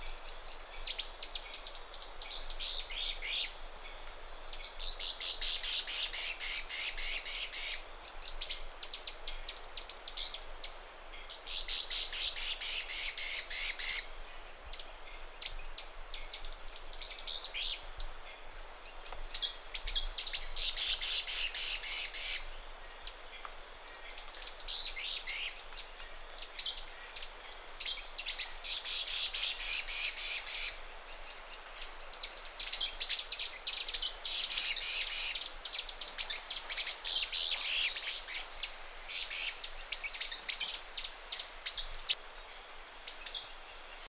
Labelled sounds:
Rio Madeira Stipplethroat (Epinecrophylla amazonica)